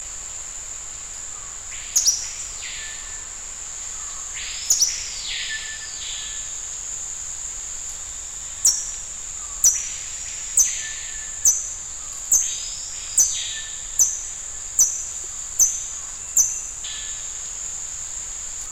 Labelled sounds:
Painted Tody-Flycatcher (Todirostrum pictum)
- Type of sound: call, song
- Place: Rio Grande area, Bolivar, Venezuela
- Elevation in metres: 100
- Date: 1994-02-13
- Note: ID certainty 100%. (Archiv. tape 7 side A track 20 seq. A)